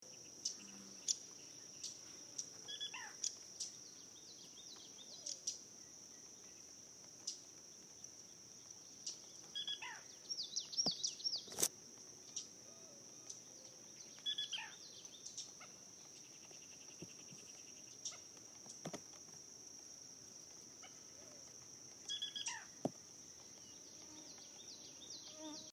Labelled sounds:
Black Rail (Laterallus jamaicensis)
- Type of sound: call
- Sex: male
- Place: Topock, Mohave County, Arizona, United States
- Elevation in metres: 140
- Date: 2015-04-30 06:30
- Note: Bird was in great habitat with tall marsh grasses and water levels between about 1 inch and 1 foot deep bordered by tamarisk/mesquite/arrowweed scrub on one side and deeper water marsh on the other. Calling from about 5ft in front of me in a stationary position but never revealed itself